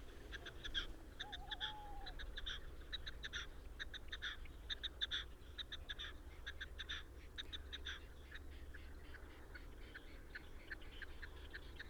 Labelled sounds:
Red-legged Partridge (Alectoris rufa)